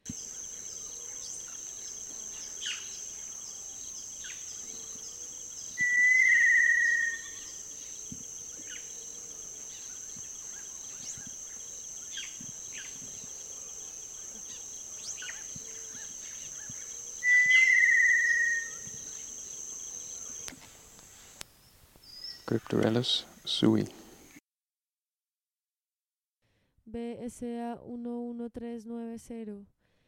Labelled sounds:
Little Tinamou (Crypturellus soui)
- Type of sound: song
- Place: Huila, San Agustin, Colombia
- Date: 1990-12-18